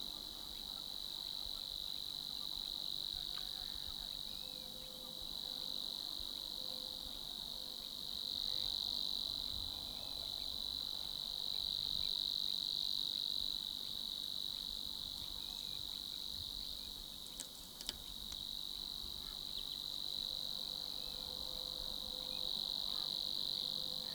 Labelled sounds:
Savi's Warbler (Locustella luscinioides)
- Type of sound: song